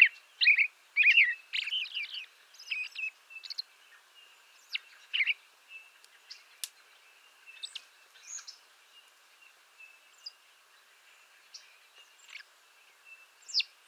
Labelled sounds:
American Robin (Turdus migratorius)